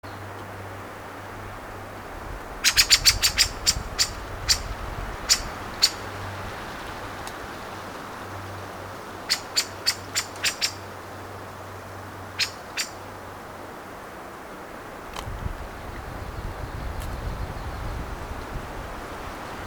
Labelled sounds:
Dusky Thrush (Turdus eunomus)
- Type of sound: alarm call
- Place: Momskiy Natsional'nyy Ulus, Sakha Republic, Russian Federation
- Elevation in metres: 420
- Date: 2021-06-17 09:30